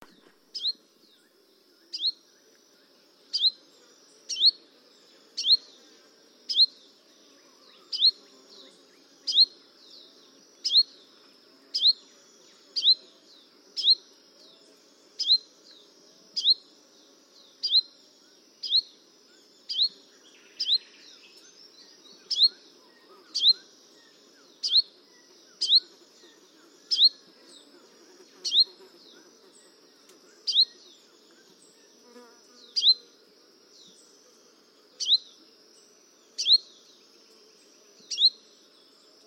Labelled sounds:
Flame-breasted Sunbird (Cinnyris solaris)
- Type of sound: call
- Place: Alor Selatan, Kabupaten Alor, Nusa Tenggara Timur, Indonesia
- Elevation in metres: 1100
- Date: 2017-06-18 08:00